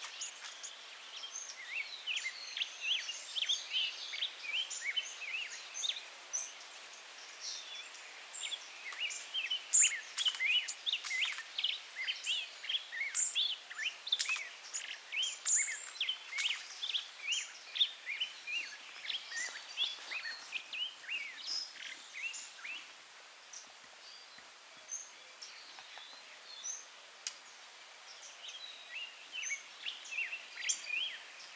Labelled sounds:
Rivoli's Hummingbird (Eugenes fulgens)